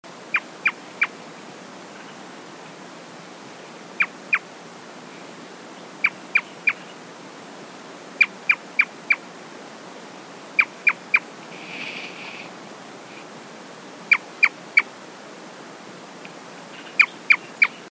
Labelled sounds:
Olive-crowned Crescentchest (Melanopareia maximiliani)
- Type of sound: song
- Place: Cochabamba: Mizque, Bolivia
- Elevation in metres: 2950
- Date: 1987-04-18
- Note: A male. Bird was collected (ZMUC 81499). At 25 road km nnw. of town. Ref.: 1987 IVB 101-124